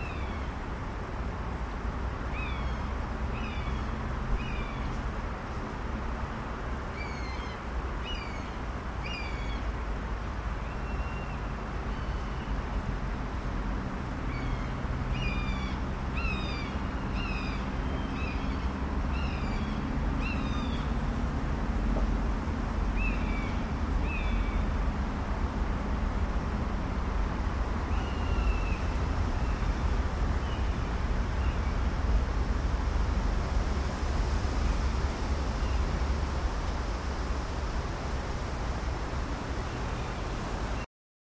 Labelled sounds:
Northern Goshawk (Accipiter gentilis)
- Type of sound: flight call